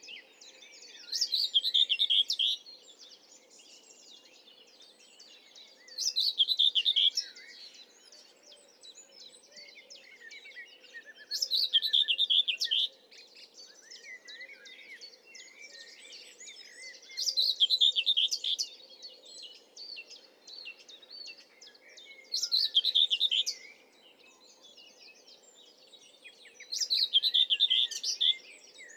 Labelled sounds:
Common Whitethroat (Curruca communis)
- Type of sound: song